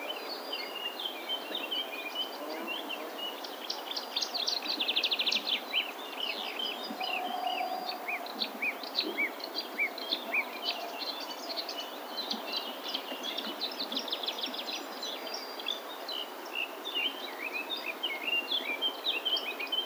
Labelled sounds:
Marsh Warbler (Acrocephalus palustris)